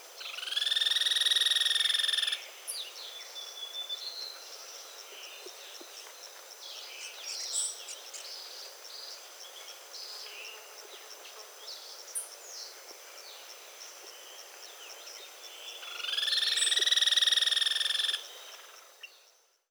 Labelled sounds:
Scarlet-backed Woodpecker (Veniliornis callonotus)
- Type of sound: call
- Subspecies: callonotus
- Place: Ayampe river valley, Ecuador
- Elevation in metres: 80
- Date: 2023-01-27 09:30